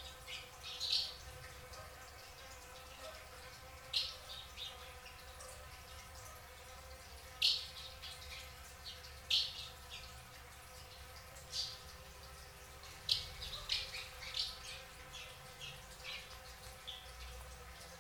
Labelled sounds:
Eurasian Crag Martin (Ptyonoprogne rupestris)